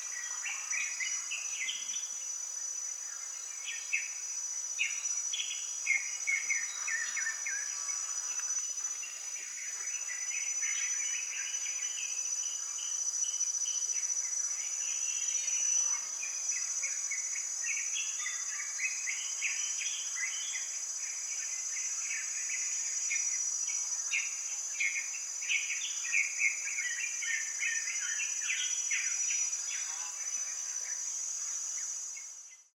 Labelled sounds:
Yellow-streaked Greenbul (Phyllastrephus flavostriatus)
- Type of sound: call